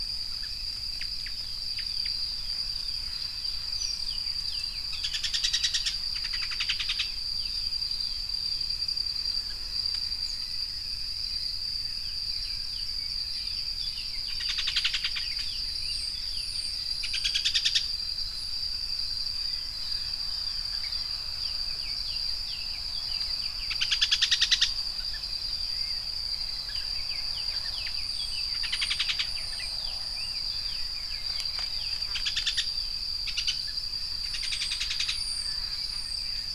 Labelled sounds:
Black-capped Antwren (Herpsilochmus atricapillus)
- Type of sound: call
- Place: Chapada de Araripe, Ceará, Brazil
- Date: 2004-01-30 07:00
- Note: ID certainty 100%. (Archiv. tape 305 side A track 13 seq. A)